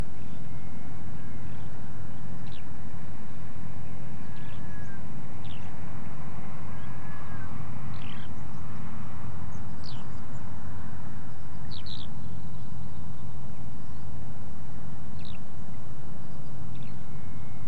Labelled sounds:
Eurasian Skylark (Alauda arvensis)
- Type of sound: flight call
- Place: Ballyvoge, Cork, County Cork, Ireland
- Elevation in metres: 50
- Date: 2021-10-12 07:30